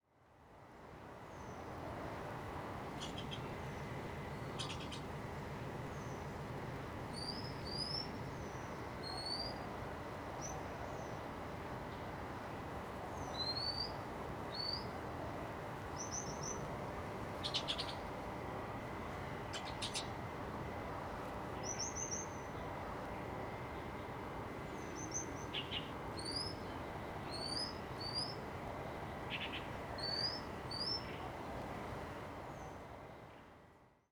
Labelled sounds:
White-capped Redstart (Phoenicurus leucocephalus)
- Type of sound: call
- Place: Jinhongyuan, Shanghai, China
- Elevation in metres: 10
- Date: 2023-12-14 11:46